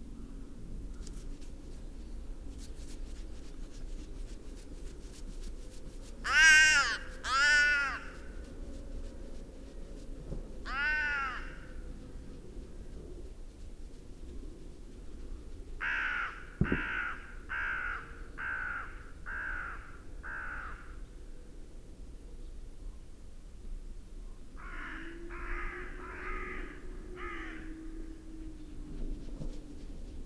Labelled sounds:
Carrion Crow (Corvus corone)
- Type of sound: call